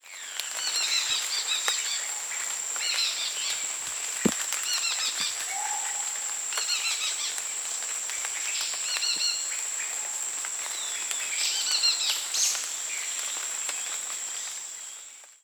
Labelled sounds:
Long-winged Antwren (Myrmotherula longipennis)
- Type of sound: call
- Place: Kourou, Roche-Corail, French Guiana
- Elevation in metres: 60
- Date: 2019-11-21 14:00